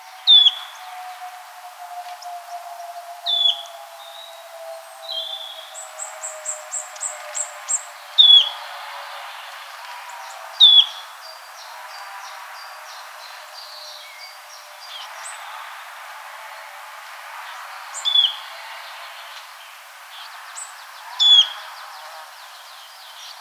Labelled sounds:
Wood Warbler (Phylloscopus sibilatrix)
- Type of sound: alarm call, begging call, call
- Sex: female, male
- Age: juvenile
- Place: Clairefontaine-en-Yvelines, Yvelines, Île-de-France, France
- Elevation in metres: 170
- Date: 2011-05-30 11:30
- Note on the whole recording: Adults calling ( alarm ?) near the nest or very recently fledged juvenile(s) (not seen) ; low filtered